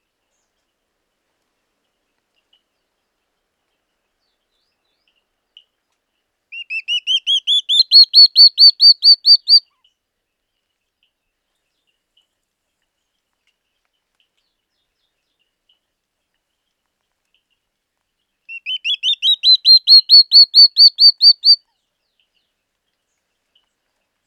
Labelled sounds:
Crescent-faced Antpitta (Grallaricula lineifrons)
- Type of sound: song